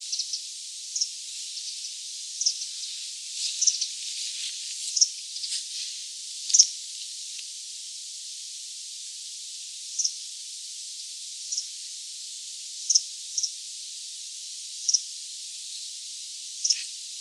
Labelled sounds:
Arctic Warbler (Phylloscopus borealis)
- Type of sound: call
- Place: Træna, Norway
- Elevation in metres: 0
- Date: 2016-09-08 10:30
- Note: The same record as the previous one, but with noise reduction and high and low pass filters to make the main sound stronger